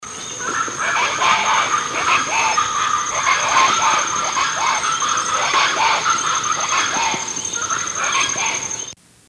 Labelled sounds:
Rufous-headed Chachalaca (Ortalis erythroptera)
- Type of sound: song
- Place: Los Ríos: 'Río Palenque Science Center', Ecuador
- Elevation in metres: 300
- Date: 1992-09-18 7:10